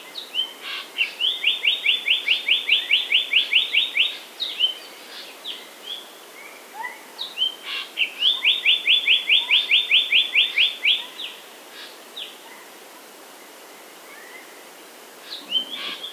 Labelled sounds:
Ashy Drongo (Dicrurus leucophaeus)
- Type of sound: song